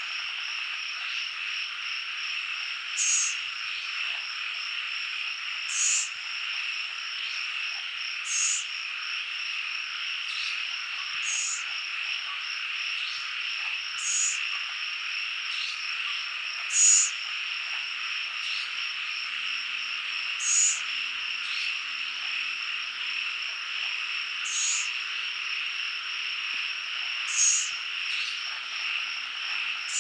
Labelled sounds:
Collared Scops Owl (Otus lettia)